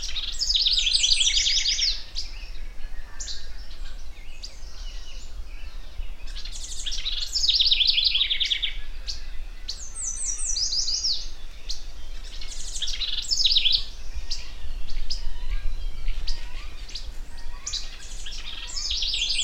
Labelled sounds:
Least Flycatcher (Empidonax minimus)
- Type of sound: call